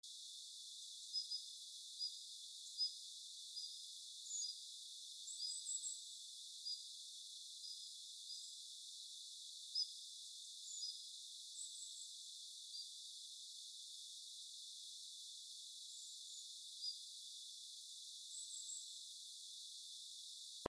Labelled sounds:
Dunnock (Prunella modularis)
- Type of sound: call
- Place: Elbrusskiy rayon, Kabardino-Balkarskaya Republits, Russian Federation
- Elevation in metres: 1900
- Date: 2016-10-13 10:00